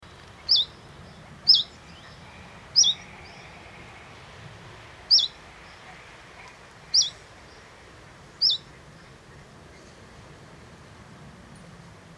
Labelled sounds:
Common Chiffchaff (Phylloscopus collybita)
- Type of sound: call
- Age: juvenile
- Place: Isle of Skye Quarry, Holmfirth, West Yorkshire, England, United Kingdom
- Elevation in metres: 440
- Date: 2017-09-23 09:00